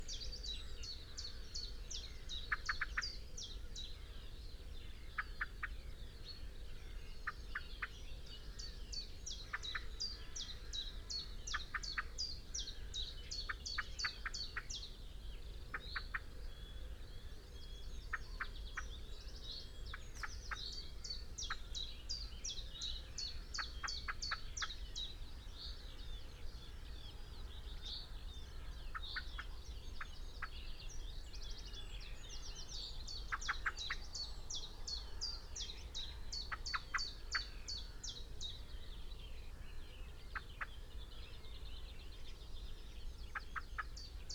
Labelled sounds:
Carrion Crow (Corvus corone)
- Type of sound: call, flight call
- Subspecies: corone
- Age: adult, nestling
- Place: Ryedale District (near Helperthorpe), North Yorkshire, England, United Kingdom
- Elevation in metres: 80
- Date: 2023-05-19 05:33
- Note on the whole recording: Crow's nest soundscape ... unattended time edited extended recording ... background noise ... adult bird visits nest ... 12:00 ... 16:50 ... 19:00 ... 27:00 ... 33:20 etc